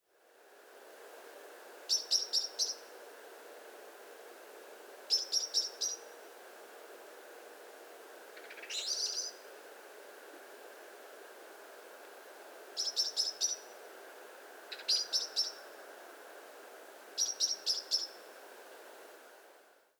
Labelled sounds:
Common Blackbird (Turdus merula)
- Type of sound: call
- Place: Tychy Hetmańska (near Tychy), Tychy, śląskie, Poland
- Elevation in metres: 260
- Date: 2020-02-15 05:20